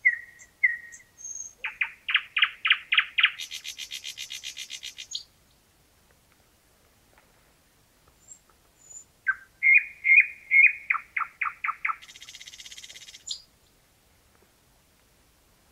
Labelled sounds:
Thrush Nightingale (Luscinia luscinia)
- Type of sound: song